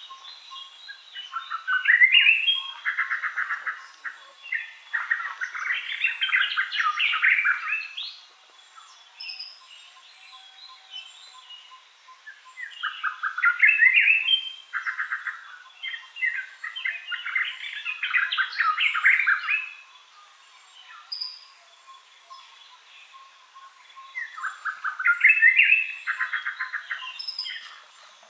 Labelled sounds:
Little Greenbul (Eurillas virens)
- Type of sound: song